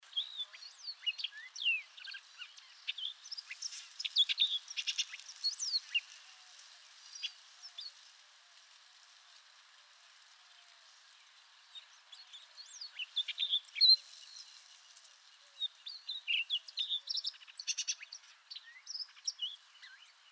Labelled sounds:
Orchard Oriole (Icterus spurius)
- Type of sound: song
- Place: Los Hornos, Cajeme, Sonora, Mexico
- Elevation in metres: 40
- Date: 2018-05-08 17:01
- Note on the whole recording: not seen; individual no1 recorded on this date